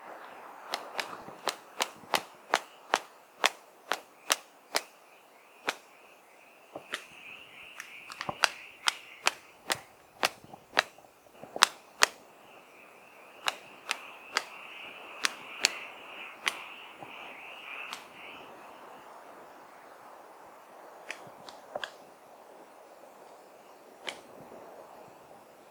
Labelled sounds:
European Nightjar (Caprimulgus europaeus)
- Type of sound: wing flapping
- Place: Hyères, Var, Provence-Alpes-Côte d'Azur, France
- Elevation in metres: 60
- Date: 2017-06-20 22:00